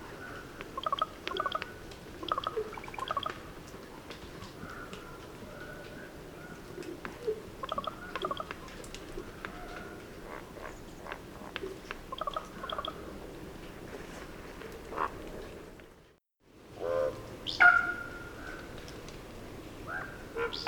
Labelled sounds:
Northern Raven (Corvus corax)
- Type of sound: call